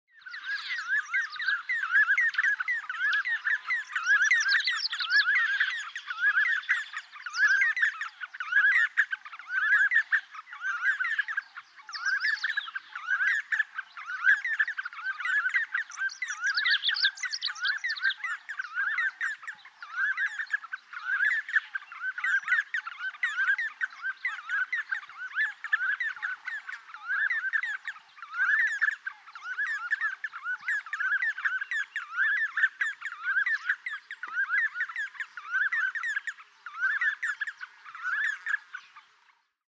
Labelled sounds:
D'Arnaud's Barbet (Trachyphonus darnaudii)
- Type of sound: duet, song
- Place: South of Yabello, Ethiopia
- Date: 2015-12-15 17:00